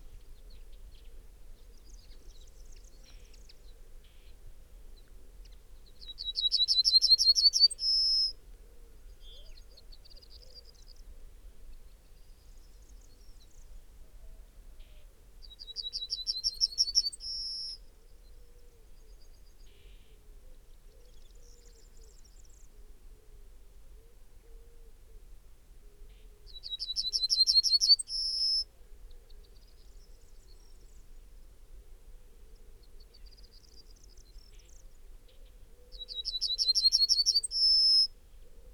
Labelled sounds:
Yellowhammer (Emberiza citrinella)